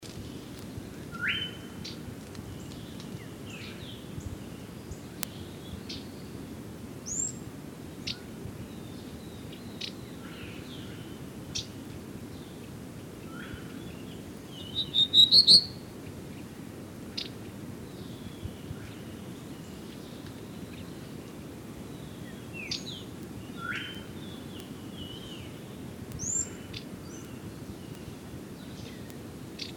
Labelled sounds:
Grey-and-gold Warbler (Myiothlypis fraseri)
- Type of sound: call, song
- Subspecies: fraseri
- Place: AM Ecuador Loja: Tambo Negro 10 km E Macará
- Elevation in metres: 650
- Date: 1991-03-10